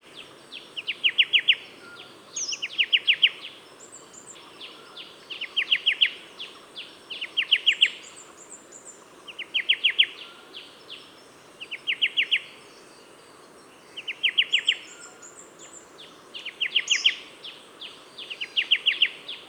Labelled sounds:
Dalat Shrike-babbler (Pteruthius annamensis)
- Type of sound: song
- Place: Deo Nui San, Vietnam
- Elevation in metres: 1000
- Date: 2013-01-04 07:21